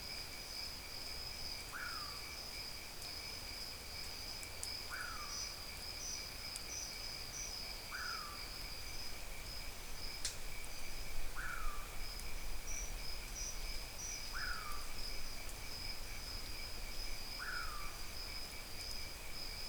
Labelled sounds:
Ocellated Poorwill (Nyctiphrynus ocellatus)
- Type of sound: song